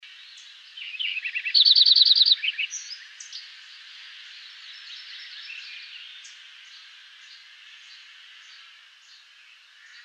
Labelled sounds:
Lincoln's Sparrow (Melospiza lincolnii)
- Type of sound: song
- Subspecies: lincolnii
- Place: Tupper Road 201, Peace River, British Columbia, Canada
- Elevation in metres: 900
- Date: 2014-06-14 07:34
- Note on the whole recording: singing from about 5m up in roadside shrubbery in hilly, disturbed aspen forest, some meadows around, but no creeks or marshes